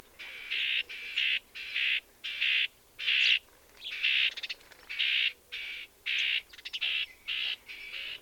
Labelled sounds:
Common Whitethroat (Curruca communis)
- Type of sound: alarm call
- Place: Hensies, Hainaut, Wallonie, Belgium
- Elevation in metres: 20
- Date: 2020-07-18 09:30